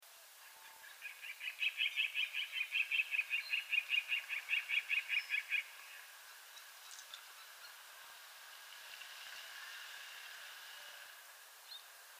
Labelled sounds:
Cactus Wren (Campylorhynchus brunneicapillus)
- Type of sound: song
- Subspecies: affinis
- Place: San Ignacio Oasis, Mulegé Municipality, Baja California Sur, Mexico
- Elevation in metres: 100
- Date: 2021-04-23 06:04